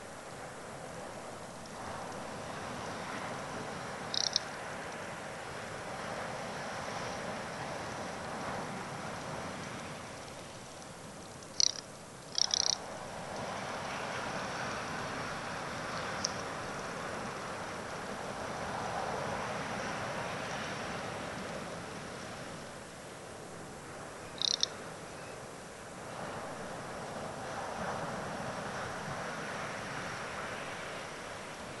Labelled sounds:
Garganey (Spatula querquedula)
- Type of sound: nocturnal flight call
- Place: Coddstown, Wexford, County Wexford, Ireland
- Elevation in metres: 0
- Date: 2022-05-14 03:07